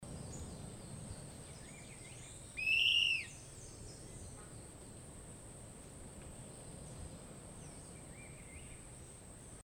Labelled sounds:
Yellow-bellied Elaenia (Elaenia flavogaster)
- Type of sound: alarm call, call
- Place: Santa Marta, Magdalena, Colombia
- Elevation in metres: 20
- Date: 2017-10-01 14:00
- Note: coastal area Tayrona, bird type unknown.. ID help please